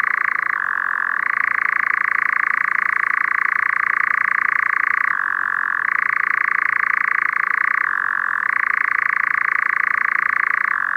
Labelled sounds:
European Nightjar (Caprimulgus europaeus)
- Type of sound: song